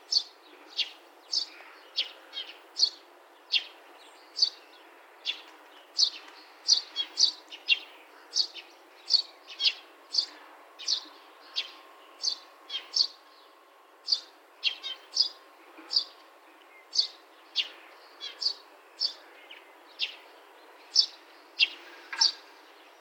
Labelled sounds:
Eurasian Tree Sparrow (Passer montanus)